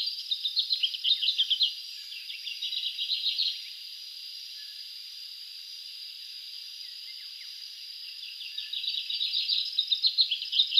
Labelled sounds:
Two-banded Warbler (Myiothlypis bivittata)